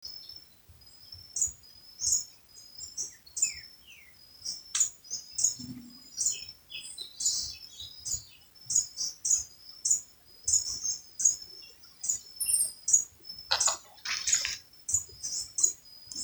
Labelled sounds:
Santa Marta Blossomcrown (Anthocephala floriceps)
- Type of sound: song
- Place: Finca Puerto Rico, San Javier, Colombia
- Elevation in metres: 1600
- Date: 2018-06-22 08:00